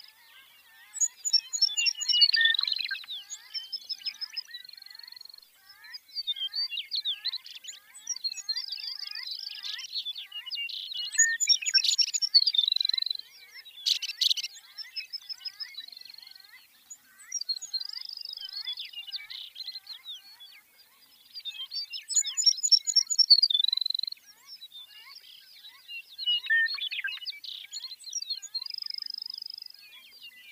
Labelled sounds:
Baird's Sparrow (Centronyx bairdii)
- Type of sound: song